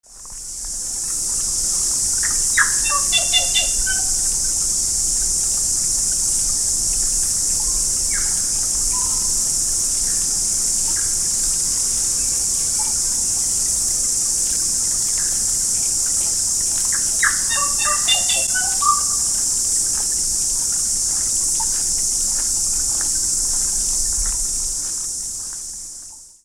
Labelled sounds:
Tui (Prosthemadera novaeseelandiae)
- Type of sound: call
- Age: adult
- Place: Kohaihai Conservation Campsite (near Karamea), Buller District, West Coast, New Zealand
- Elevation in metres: 20
- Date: 2021-02-16 11:30
- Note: Noisy track with the summer cicadas in full song in the background, a short track with a local call, bellbird in the background too, plus water sounds